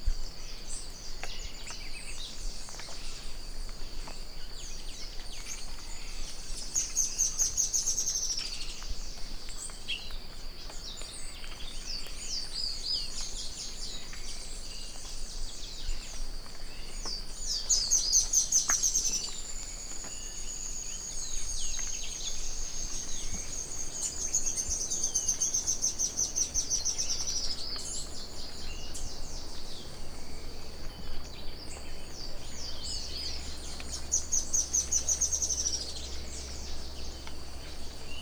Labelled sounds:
Red-faced Spinetail (Cranioleuca erythrops)
- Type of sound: song